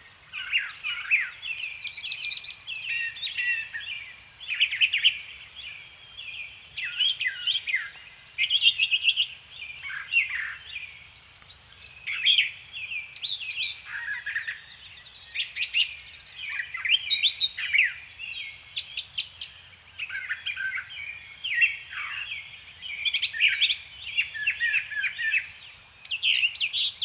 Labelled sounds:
Brown Thrasher (Toxostoma rufum)
- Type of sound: song